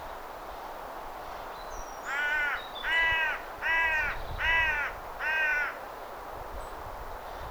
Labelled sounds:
Carrion Crow (Corvus corone)
- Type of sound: call
- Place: Burgess Field, Oxfordshire, England, United Kingdom
- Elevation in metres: 60
- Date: 2021-09-11 7:30
- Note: Bird calling from top of a tree. Recovering scrubland, with a flood meadow nearby. Cloudy morning. No edits made, recorded using Olympus LS-P1